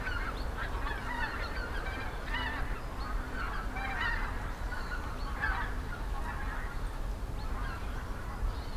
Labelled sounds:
Greater White-fronted Goose (Anser albifrons)
- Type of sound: call, flight call
- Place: Dahme-Spreewald (near Königs Wusterhausen), Brandenburg, Germany
- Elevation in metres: 40
- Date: 2023-10-08 08:17